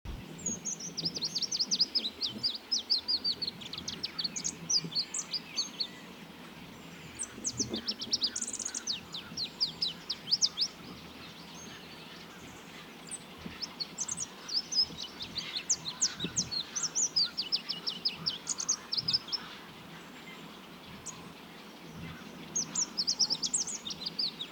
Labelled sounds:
Pallas's Leaf Warbler (Phylloscopus proregulus)
- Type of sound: song
- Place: Hangzhou Shi, Zhejiang Sheng, China
- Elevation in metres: 10
- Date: 2019-03-28 09:00